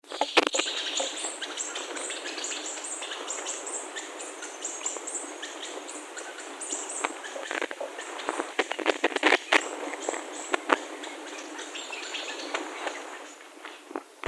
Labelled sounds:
Gorgeted Wood Quail (Odontophorus strophium)
- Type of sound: alarm call
- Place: Finca Contreras, Quebrada Minas, Minas, Encino, Santander, Colombia
- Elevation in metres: 2500
- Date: 2000-10-13 06:20
- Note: Birds not seen. This site is 10-15 km from Cachalu Reserve. I am not sure about the true altitude of my observation (I was using a Casio watch altimeter only) and indeed I am not remember the recording moment and the exactly place where I did it!, I found it uploading recordings to Xeno Canto ten years after of my record, sorry). Becouse O. atrifrons have a more altitudinal range and becouse this species is very near in distribution from this place, I am not totaly sure about my identification, but: see the M. Alvarez CDs alarm calls recordings (similars, in part)